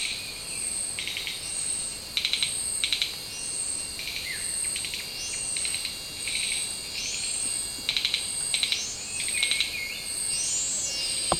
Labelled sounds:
Lawrence's Thrush (Turdus lawrencii)